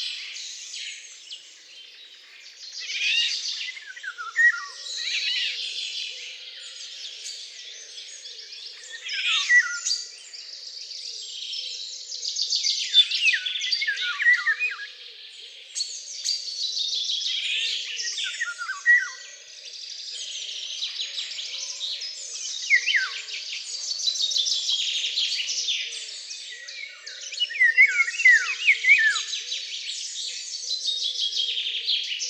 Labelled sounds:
Eurasian Golden Oriole (Oriolus oriolus)